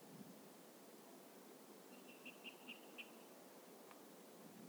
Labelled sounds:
Water Rail (Rallus aquaticus)
- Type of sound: nocturnal flight call
- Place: Ouessant, Penn ar Ruguel, France
- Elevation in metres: 20
- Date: 2023-05-19 01:00